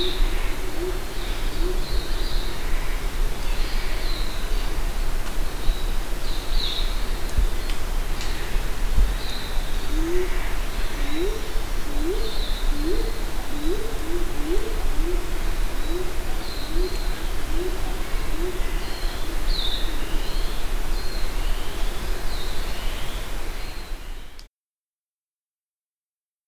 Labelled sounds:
Superb Fruit Dove (Ptilinopus superbus)
- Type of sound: song